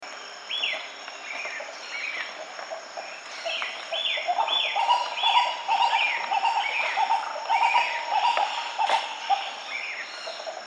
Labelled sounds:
Green Ibis (Mesembrinibis cayennensis)
- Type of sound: call
- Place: La Selva Biological Station, Costa Rica
- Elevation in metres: 60
- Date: 2016-12-02 05:31